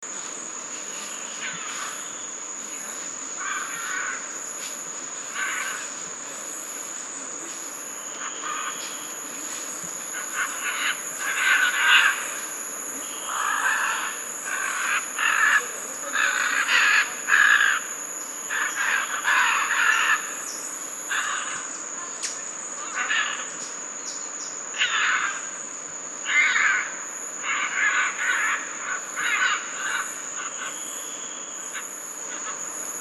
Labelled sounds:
Scarlet Macaw (Ara macao)
- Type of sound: call
- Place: Corcovado National Park, Puntarenas, Costa Rica
- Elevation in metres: 50
- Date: 1997-12-08